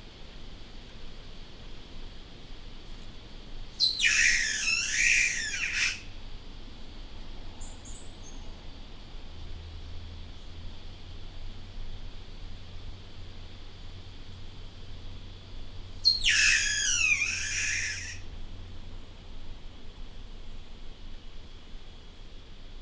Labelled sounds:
Green Catbird (Ailuroedus crassirostris)
- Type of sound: call